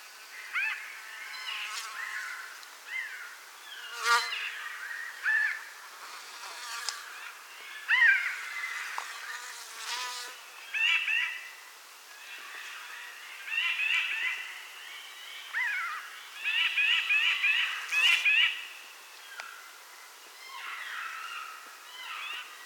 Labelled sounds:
Pinyon Jay (Gymnorhinus cyanocephalus)
- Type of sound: call